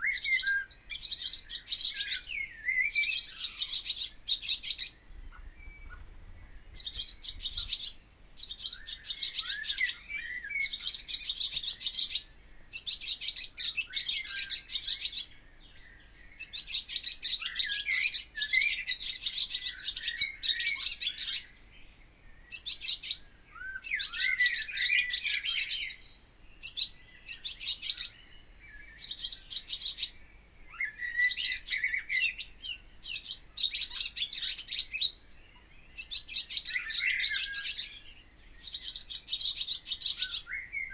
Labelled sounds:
Barn Swallow (Hirundo rustica)
- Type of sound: song